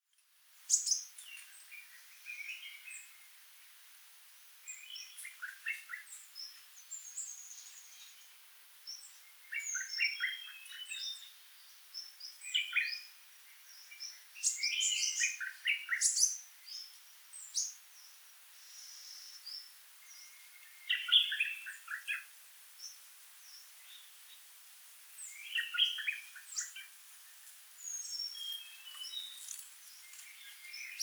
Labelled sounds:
Crimson Sunbird (Aethopyga siparaja)
- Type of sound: call
- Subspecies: mangini
- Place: Phou Phanang (Tun Wealth), Vientiane Prefecture, Laos
- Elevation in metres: 180
- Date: 2021-02-08 08:30
- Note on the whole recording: Female-type feeding quite high up, only seen briefly; ID based on call recording